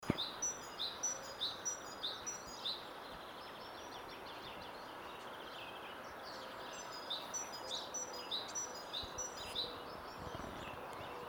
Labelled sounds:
Great Tit (Parus major)
- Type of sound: song
- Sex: male
- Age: adult
- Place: Verdun, Meuse, Grand Est, France
- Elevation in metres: 200
- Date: 2019-03-28 09:30